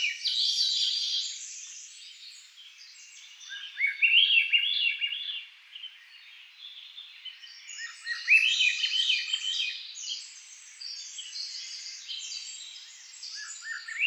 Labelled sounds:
Swainson's Thrush (Catharus ustulatus)
- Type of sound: song